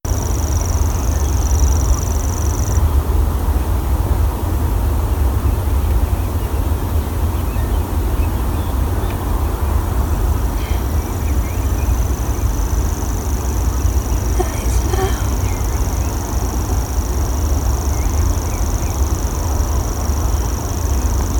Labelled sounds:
Common Grasshopper Warbler (Locustella naevia)
- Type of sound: song
- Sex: male
- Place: Great Britain (near Fareham), Hampshire, England, United Kingdom
- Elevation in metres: 0
- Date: 2019-04-10
- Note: Can't remember exact date, but spring migrant